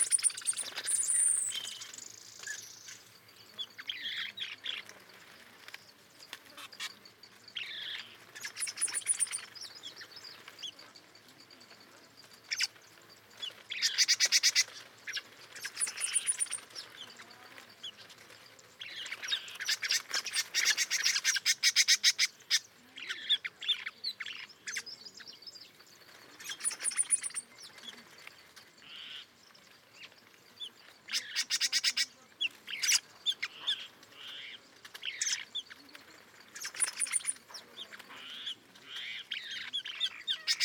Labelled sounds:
Sakalava Weaver (Ploceus sakalava)
- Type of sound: call